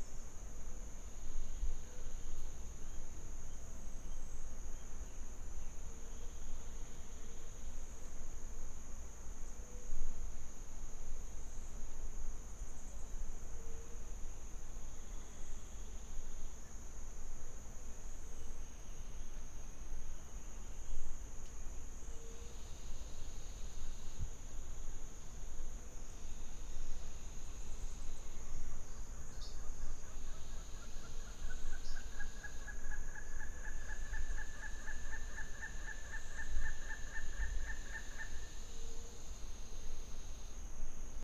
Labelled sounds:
Grey-headed Kite (Leptodon cayanensis)
- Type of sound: song